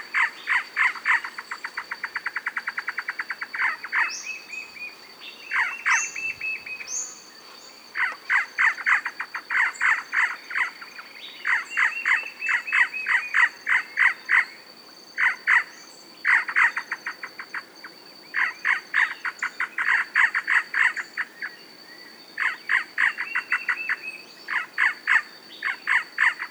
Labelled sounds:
Great Antshrike (Taraba major)
- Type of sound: call